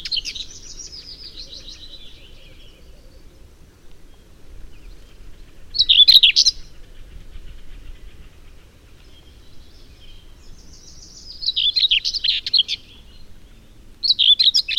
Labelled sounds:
Common Whitethroat (Curruca communis)
- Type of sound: song